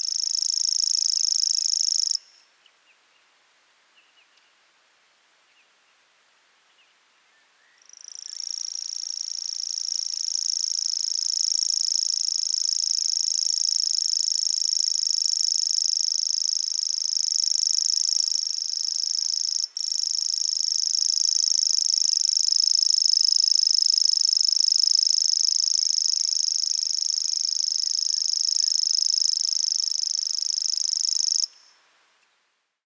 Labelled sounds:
Common Grasshopper Warbler (Locustella naevia)
- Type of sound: song